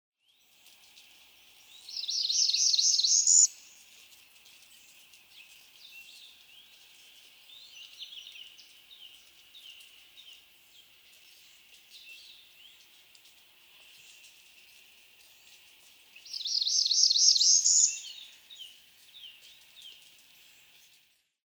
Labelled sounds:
Northern Parula (Setophaga americana)
- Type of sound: song
- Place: Oak Hammock Trail, Merritt Island NWR, Brevard County, Florida, United States
- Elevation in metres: 0
- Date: 2014-04-02 08:17